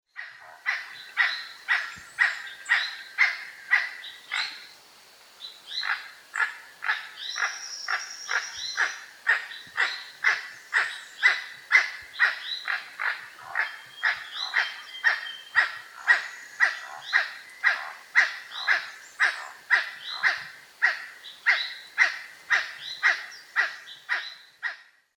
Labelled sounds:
White-throated Toucanet (Aulacorhynchus albivitta)
- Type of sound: song
- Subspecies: albivitta
- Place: Napo: 'Cabañas San Isidro', 1-2 km SW Cosanga, Ecuador
- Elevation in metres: 2000